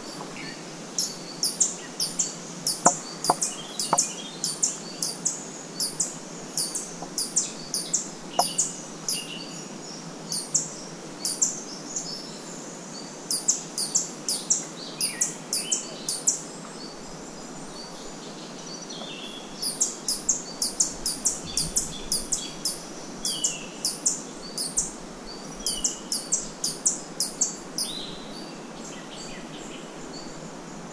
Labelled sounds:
Versicolored Emerald (Chrysuronia versicolor)
- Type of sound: song